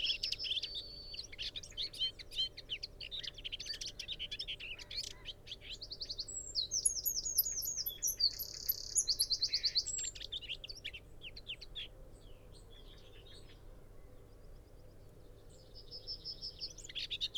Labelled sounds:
Lesser Whitethroat (Curruca curruca)
- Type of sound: song